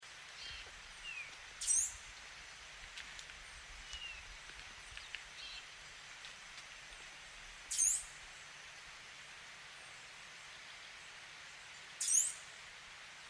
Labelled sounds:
Swallow Tanager (Tersina viridis)
- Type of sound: song
- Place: Recinto 23 de Junio, Pichincha, Ecuador
- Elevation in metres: 1100
- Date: 2023-11-16 10:30